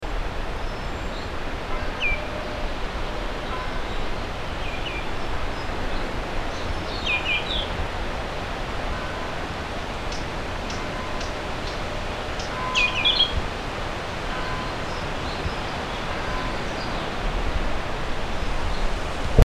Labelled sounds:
Common Greenshank (Tringa nebularia)
- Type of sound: call
- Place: The Confluence Park (near Portet-sur-Garonne), Haute-Garonne, Occitanie, France
- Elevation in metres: 150
- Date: 2021-04-24 09:00